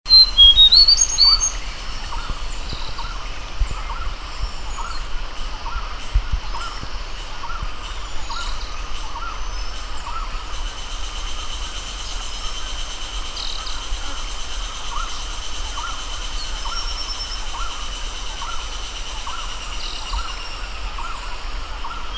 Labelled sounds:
Lesser Shortwing (Brachypteryx leucophris)
- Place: Shemgang, Bhutan
- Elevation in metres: 1200
- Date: 2010-01-05